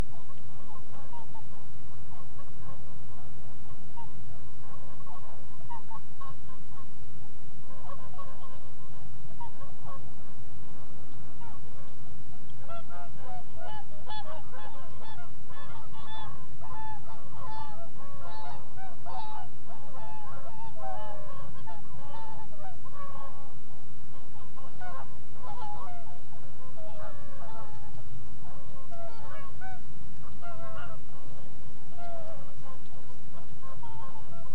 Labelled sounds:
Whooper Swan (Cygnus cygnus)
- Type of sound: nocturnal flight call
- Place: Carne, Wexford, County Wexford, Ireland
- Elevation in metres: 0
- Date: 2022-12-02 02:00